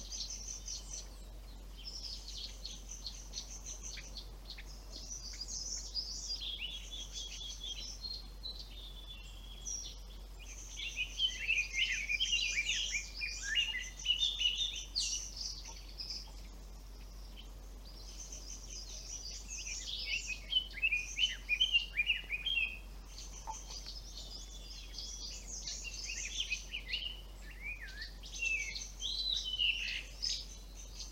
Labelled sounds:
Grey-winged Blackbird (Turdus boulboul)